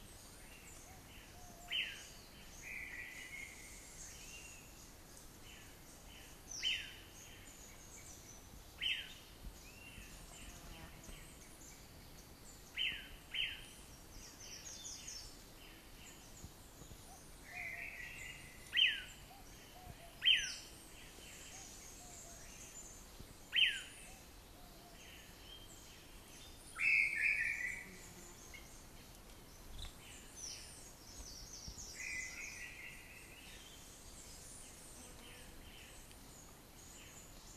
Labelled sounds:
Brown Tinamou (Crypturellus obsoletus)
- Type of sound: song